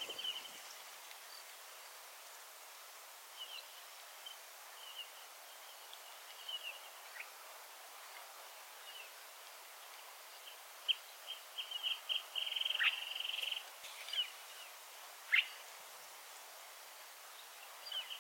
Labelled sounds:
California Thrasher (Toxostoma redivivum)
- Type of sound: call